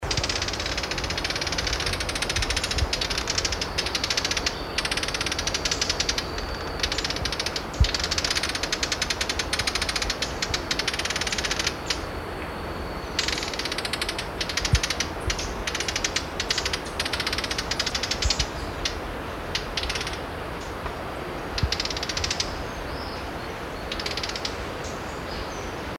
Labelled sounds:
Grey-breasted Wood Wren (Henicorhina leucophrys)
- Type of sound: call
- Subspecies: hilaris
- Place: AM Ecuador El Oro: Reserva Buenaventura 9 km WNW Piñas
- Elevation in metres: 1000
- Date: 2003-03-29